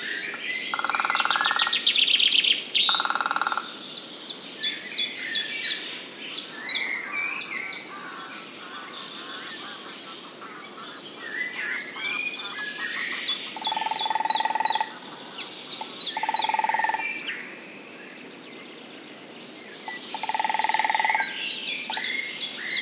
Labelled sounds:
Lesser Spotted Woodpecker (Dryobates minor)
- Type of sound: drumming
- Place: De Zoom - Kalmthoutse Heide (near Essen), Antwerpen, Vlaanderen, Belgium
- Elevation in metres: 20
- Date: 2020-03-24 00:00